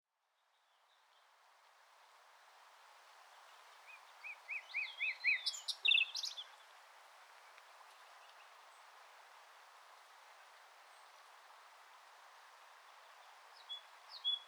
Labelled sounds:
Common Nightingale (Luscinia megarhynchos)
- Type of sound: song
- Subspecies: golzii
- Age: adult
- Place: Rushon, Vilojati Muxtori Kūhistoni Badaxşon, Tajikistan
- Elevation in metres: 2000
- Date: 2022-06-19 09:30